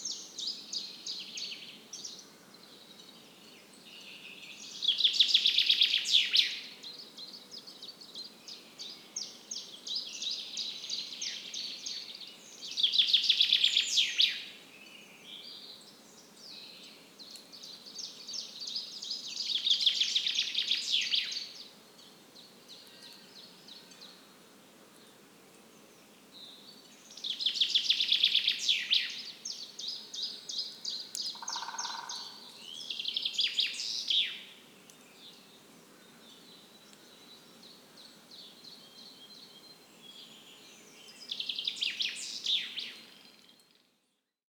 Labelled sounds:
Common Chaffinch (Fringilla coelebs)
- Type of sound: song